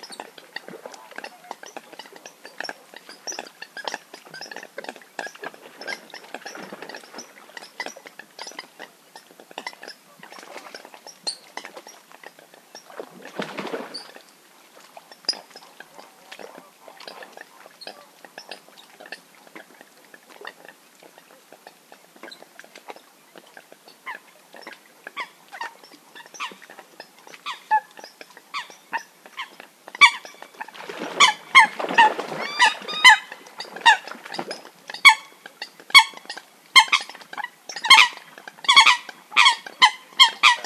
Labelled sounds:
Eurasian Coot (Fulica atra)
- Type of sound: call